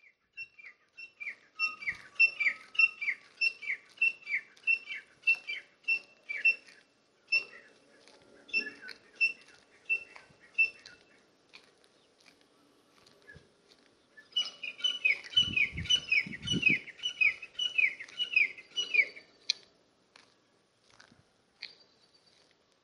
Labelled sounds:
Grey Francolin (Ortygornis pondicerianus)
- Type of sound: call, song
- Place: Bhusawal, Jalgaon, Maharashtra, India
- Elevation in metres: 220
- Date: 2016-09-10